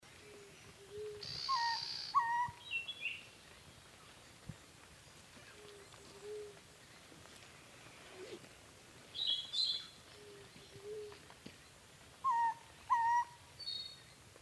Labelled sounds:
White-throated Antpitta (Grallaria albigula)
- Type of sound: song
- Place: A 2 km al W de El Monolito, límite del PN Calilegua, Jujuy, Argentina
- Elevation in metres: 1700
- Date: 2016-10-19 08:00